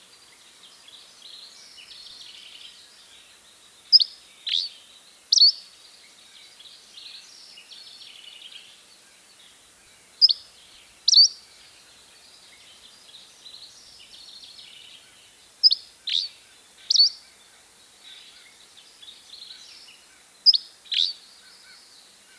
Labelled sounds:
American Dusky Flycatcher (Empidonax oberholseri)
- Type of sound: song